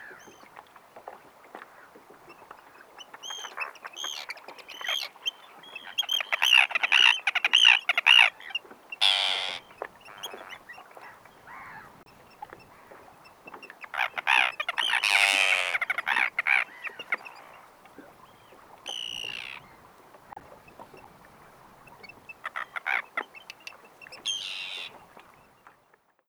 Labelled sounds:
Arctic Tern (Sterna paradisaea)